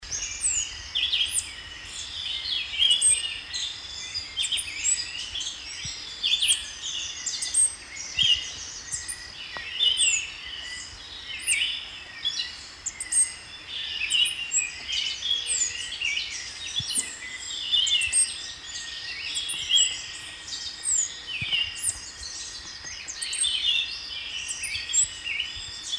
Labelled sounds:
Sierra Nevada Brushfinch (Arremon basilicus)
- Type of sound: song
- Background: Turdus flavipes (song)
- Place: Magdalena: San Lorenzo ridge, Sierra Nevada de Santa Marta, Colombia
- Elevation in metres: 1275
- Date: 2007-02-25 05:55
- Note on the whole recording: Humid forest. Krabbe (2008) cut 4 Tape reference: B 309-332